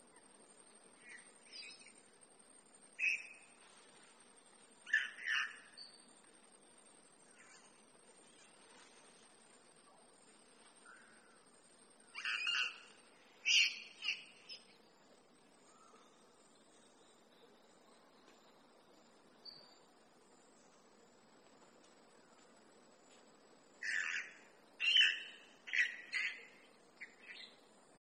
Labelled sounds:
Three-wattled Bellbird (Procnias tricarunculatus)
- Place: Yard, Boca del Drago, Isla Colon, Bocas del Toro, Panama
- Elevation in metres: 10
- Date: 2020-09-17 09:30
- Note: Juvenile male lekking, or trying to. Learning the vocalization evidently. Mid-canopy near 'jobo' tree (hog plum)